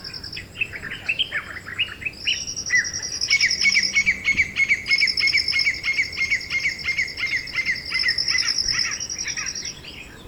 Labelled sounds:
Grey Francolin (Ortygornis pondicerianus)
- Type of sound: call
- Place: IIT Madras, Chennai, Tamil Nadu, India
- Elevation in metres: 10
- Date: 2019-02-27 06:18